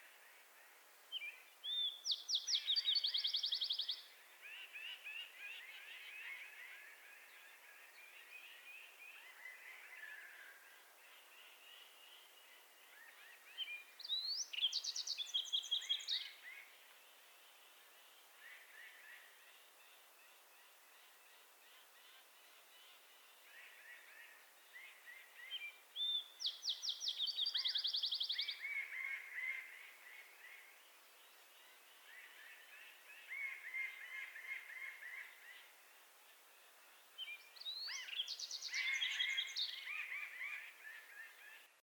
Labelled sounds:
Thick-billed Fox Sparrow (Passerella megarhyncha)
- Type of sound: song